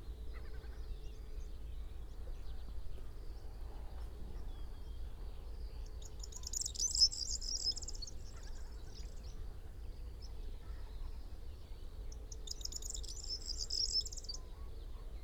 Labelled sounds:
Corn Bunting (Emberiza calandra)
- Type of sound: song